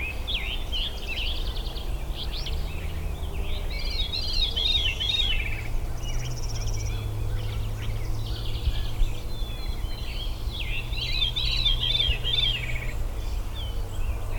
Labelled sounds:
Veery (Catharus fuscescens)